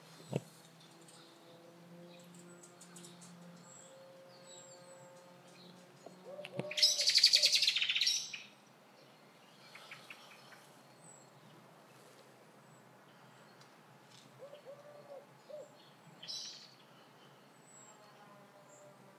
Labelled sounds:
Eurasian Collared Dove (Streptopelia decaocto)
- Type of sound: call
- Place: Bobingen / Schwettinger -in Bayern, Germany
- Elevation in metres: 516
- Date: 2022-02-04